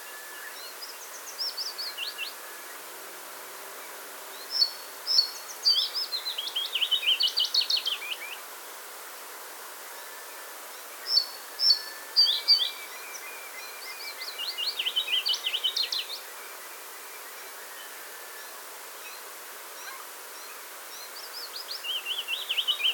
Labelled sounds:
Willow Warbler (Phylloscopus trochilus)
- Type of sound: song